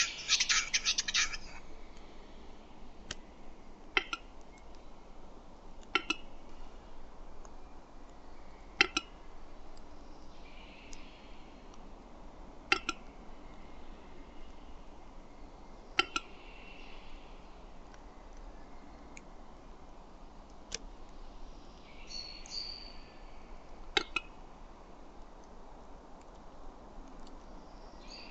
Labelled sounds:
Western Capercaillie (Tetrao urogallus)